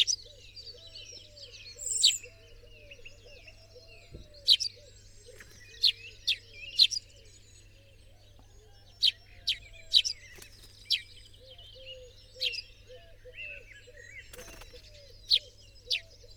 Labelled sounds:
Eurasian Tree Sparrow (Passer montanus)
- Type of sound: call